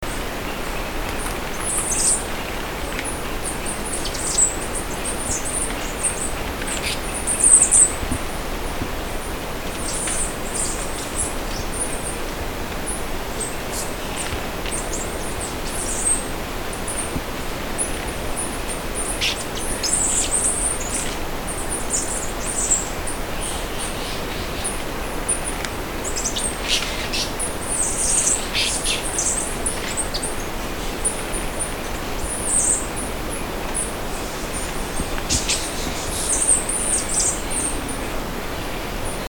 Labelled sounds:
Uniform Finch (Haplospiza unicolor)
- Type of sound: song
- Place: Estrada da Graciosa, Paraná state, Brazil
- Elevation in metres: 980
- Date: 2010-07-08 11:13